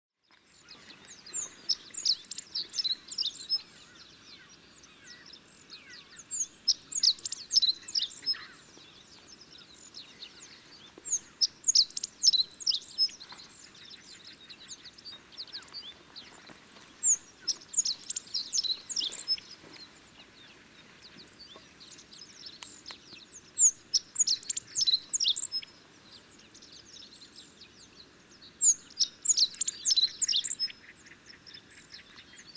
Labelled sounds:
Godlewski's Bunting (Emberiza godlewskii)
- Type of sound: song
- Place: Dry mountains around Xining, Qinghai, China
- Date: 2019-07-05 07:00